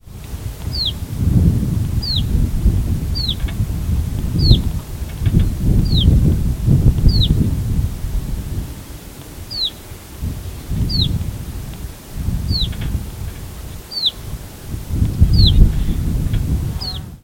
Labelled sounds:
Iberian Chiffchaff (Phylloscopus ibericus)
- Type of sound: call
- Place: Barão de São João, Lagos, Faro, Portugal
- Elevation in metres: 190
- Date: 2016-10-01 10:30